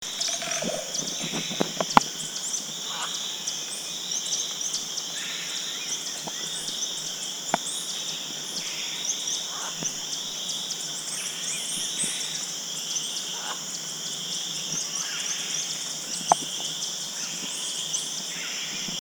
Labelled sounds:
Paradise Tanager (Tangara chilensis)
- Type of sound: call
- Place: Cujubim, Rondônia, Brazil
- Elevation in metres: 110
- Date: 2014-11-12 08:30
- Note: FCF1228 - Fonoteca Casa da Floresta